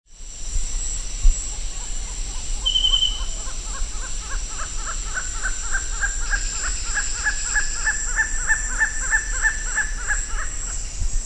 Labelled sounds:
Grey-headed Kite (Leptodon cayanensis)
- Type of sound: call?
- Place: Peru ACTS, Loreto, Peru
- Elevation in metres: 120
- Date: 2010-06-16 9:55